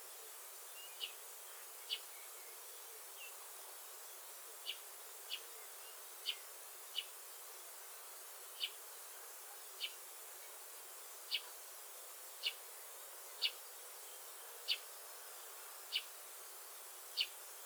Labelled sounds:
Eurasian Tree Sparrow (Passer montanus)